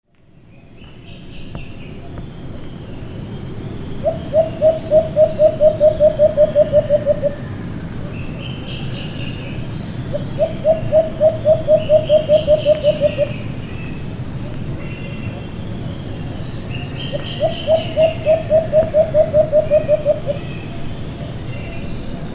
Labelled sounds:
White-eared Brown Dove (Phapitreron leucotis)
- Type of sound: song
- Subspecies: leucotis
- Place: Mount Makiling, Luzon, Philippines
- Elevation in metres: 500